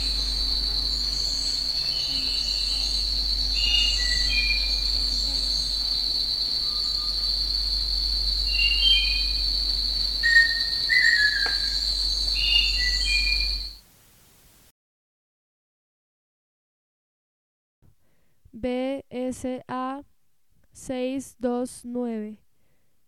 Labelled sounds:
Speckled Nightingale-Thrush (Catharus maculatus)